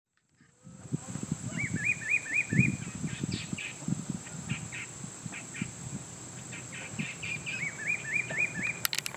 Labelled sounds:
Black-breasted Parrotbill (Paradoxornis flavirostris)
- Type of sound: song
- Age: adult
- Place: Jia Grasslands, Roing, Arunachal Pradesh, India
- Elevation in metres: 190
- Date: 2020-11-24 17:12